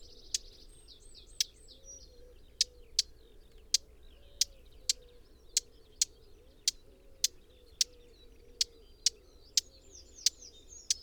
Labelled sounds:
Lesser Whitethroat (Curruca curruca)
- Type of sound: call
- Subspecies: curruca
- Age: adult
- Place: Ryedale District, (near Helperthorpe), North Yorkshire, England, United Kingdom
- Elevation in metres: 80
- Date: 2019-07-16 06:56